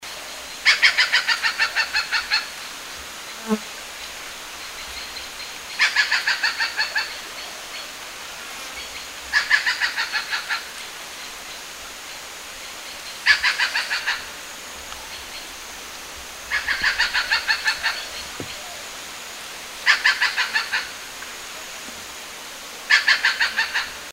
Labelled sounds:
Stork-billed Kingfisher (Pelargopsis capensis)
- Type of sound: call
- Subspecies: capensis
- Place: Kaziranga National Park, Sohola Beel, Assam, India
- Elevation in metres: 70
- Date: 2012-11-24 10:00
- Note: Heard from this bird before we got to it. Managed to get a photo before it flew off up the beel